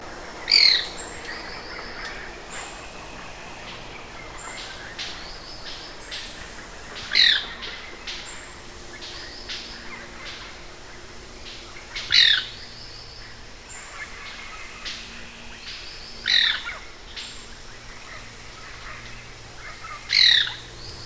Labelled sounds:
White-bearded Manakin (Manacus manacus)
- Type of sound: call
- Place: El Pauji road, Bolivar 750 -, Venezuela
- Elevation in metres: 950
- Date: 2002-07-31 08:00